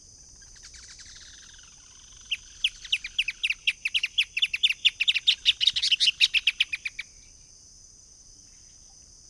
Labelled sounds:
Band-tailed Hornero (Furnarius figulus)
- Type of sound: song
- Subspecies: figulus
- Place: Poções, State of Bahia, Brazil
- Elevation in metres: 750
- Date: 2023-04-30 16:00